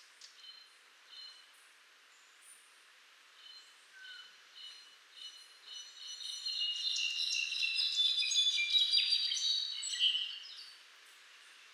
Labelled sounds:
Brown-backed Solitaire (Myadestes occidentalis)
- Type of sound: song